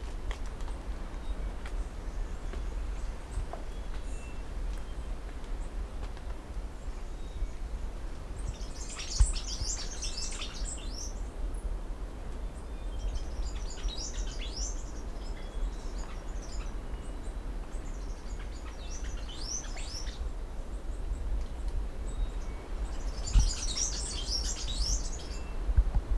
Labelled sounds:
Yellow-green Brushfinch (Atlapetes luteoviridis)
- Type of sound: song